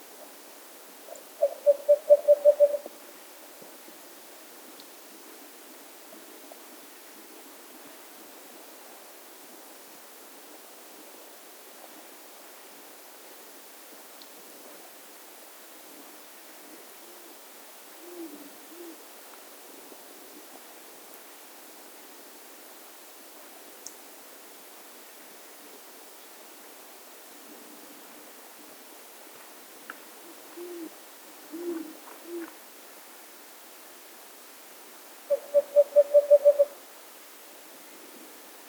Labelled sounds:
Western Screech Owl (Megascops kennicottii)
- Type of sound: song